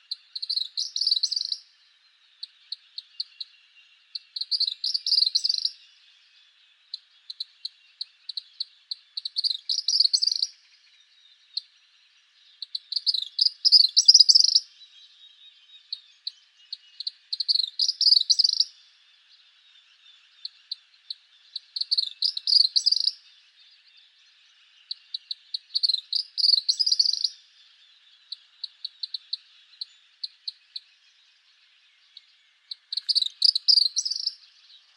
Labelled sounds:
Tropical Kingbird (Tyrannus melancholicus)
- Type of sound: dawn song